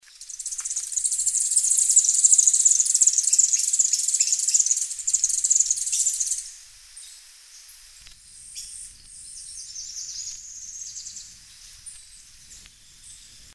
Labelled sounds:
Equatorial Greytail (Xenerpestes singularis)
- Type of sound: song
- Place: Afluente, San Martin, Peru
- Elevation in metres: 1400
- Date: 2011-01-02